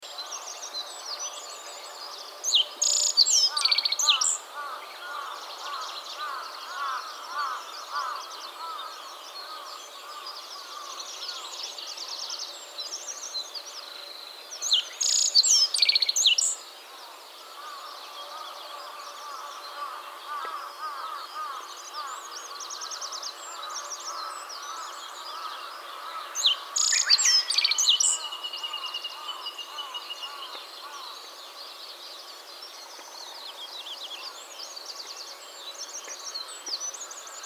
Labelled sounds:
Black-faced Bunting (Emberiza spodocephala)
- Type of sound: song
- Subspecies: personata
- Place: Lake Furen (site 4) Hokkaido, Japan
- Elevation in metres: 1
- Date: 2013-06-23 06:09
- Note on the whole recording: Sometimes split as "Masked" Bunting. In marshy reed beds at edge of pine forest